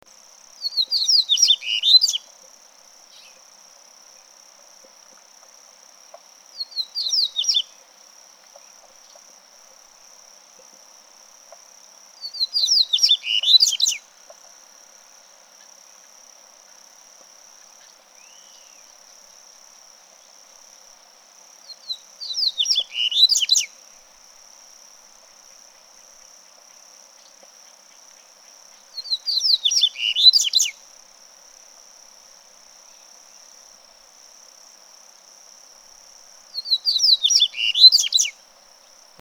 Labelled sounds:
Yellow-bellied Seedeater (Sporophila nigricollis)
- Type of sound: song
- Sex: male
- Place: Belmonte, Bahia, Brazil
- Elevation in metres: 20
- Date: 2017-03-29 07:30
- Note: FCF2035 - Fonoteca Casa da Floresta